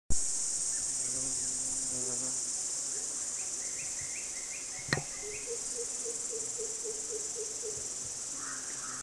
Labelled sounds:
Malabar Woodshrike (Tephrodornis sylvicola)
- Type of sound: song
- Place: Sancordem VP (near Surla), North Goa, Goa, India
- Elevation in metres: 60
- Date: 2014-05-09 10:00